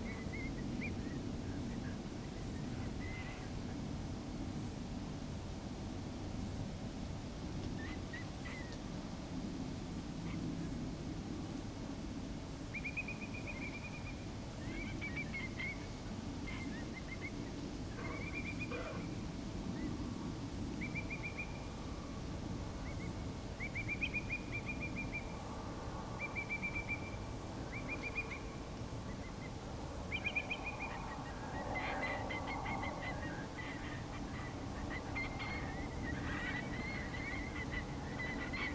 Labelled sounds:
Eurasian Whimbrel (Numenius phaeopus)
- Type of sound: nocturnal flight call